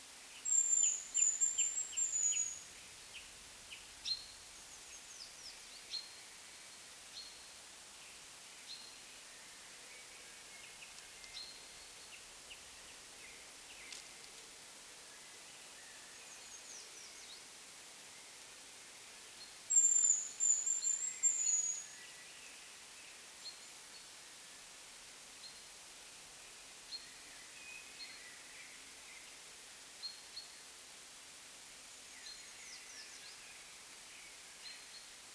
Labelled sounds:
Hazel Grouse (Tetrastes bonasia)
- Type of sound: song